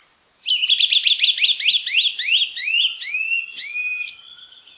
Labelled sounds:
Lunulated Antbird (Oneillornis lunulatus)
- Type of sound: song
- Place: Napo Wildlife Center, Orellana, Ecuador
- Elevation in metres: 300
- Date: 2011-06-18 14:00
- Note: Male song after playback